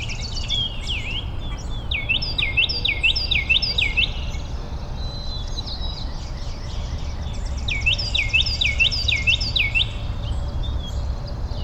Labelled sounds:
Carolina Wren (Thryothorus ludovicianus)
- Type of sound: song